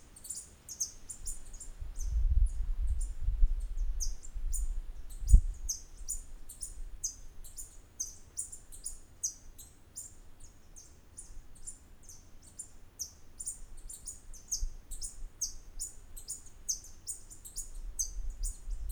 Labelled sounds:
Lesser Violetear (Colibri cyanotus)
- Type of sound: song